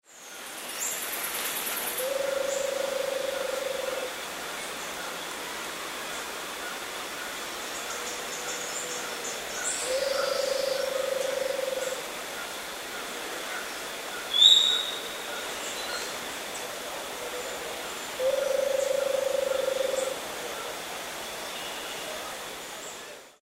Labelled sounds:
Red-headed Barbet (Eubucco bourcierii)
- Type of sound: song
- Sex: male
- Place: PRN Barbas-Bremen // Circuito Turistico Sur Oriente, Pereira, Risaralda, Colombia
- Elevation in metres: 2000
- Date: 2019-02-28 09:30